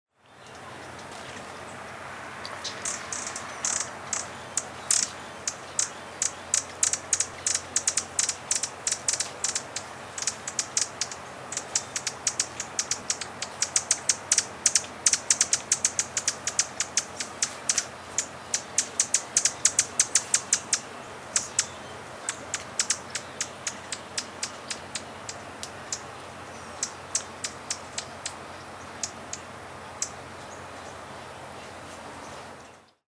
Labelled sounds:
Buff-bellied Hummingbird (Amazilia yucatanensis)
- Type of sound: call
- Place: Castellow Hammock Park, Miami-Dade County, Florida, United States
- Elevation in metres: 0
- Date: 2016-01-31 09:53